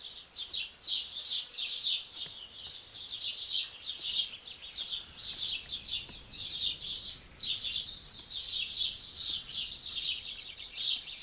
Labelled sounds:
House Sparrow (Passer domesticus)